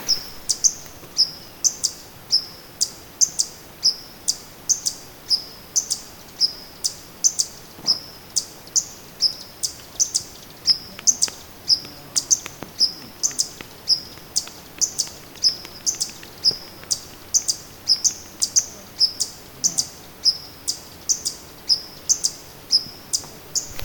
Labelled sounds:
Mexican Violetear (Colibri thalassinus)
- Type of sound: song
- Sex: male
- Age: adult
- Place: Santuario de la Mariposa Sierra Chincua, Senguio, Michoacán, Mexico
- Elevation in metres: 3300
- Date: 2020-02-21 09:30
- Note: Cantando desde una percha en un encino, mucha actividad alrededor de personas en la reserva